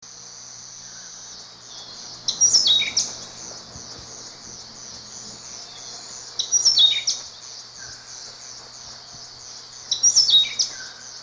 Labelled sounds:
Orange-billed Nightingale-Thrush (Catharus aurantiirostris)
- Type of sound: song
- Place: Estación Biológica Las Cruces, San Vito de Coto Brus, Puntarenas, Costa Rica